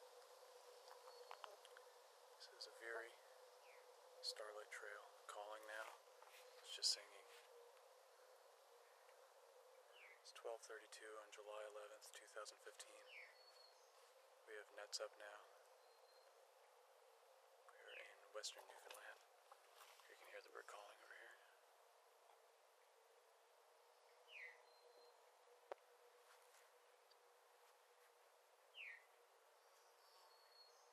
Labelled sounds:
Veery (Catharus fuscescens)